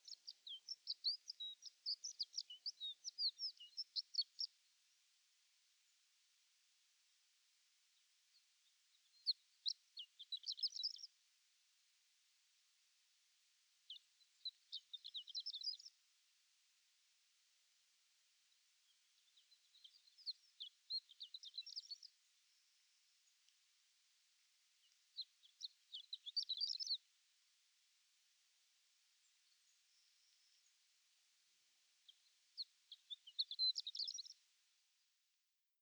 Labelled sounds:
Horned Lark (Eremophila alpestris)